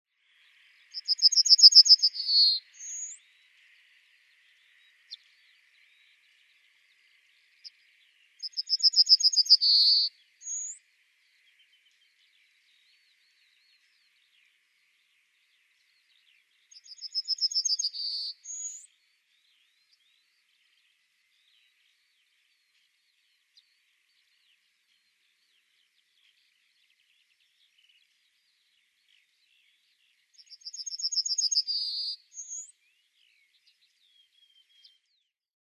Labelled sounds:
Yellowhammer (Emberiza citrinella)
- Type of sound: song
- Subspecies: citrinella
- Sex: male
- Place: Masovian Voivodeship, Poland
- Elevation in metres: 110
- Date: 2019-03-17 16:00